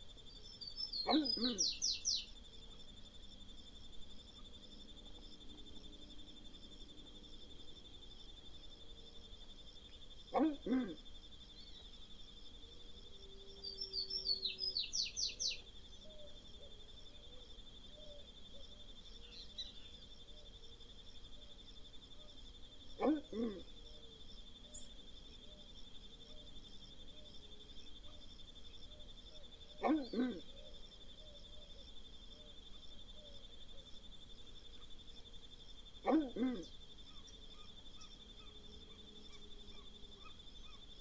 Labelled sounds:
Horned Screamer (Anhima cornuta)
- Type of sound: call
- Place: Botucatu, São Paulo, Brazil
- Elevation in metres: 850
- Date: 2018-05-10 06:30